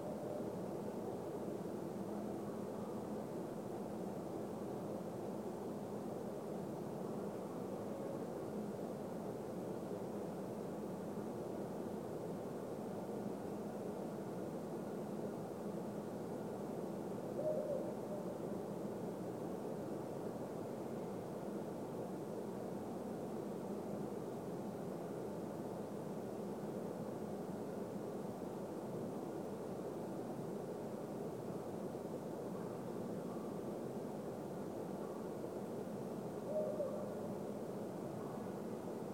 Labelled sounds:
Himalayan Owl (Strix nivicolum)
- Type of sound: song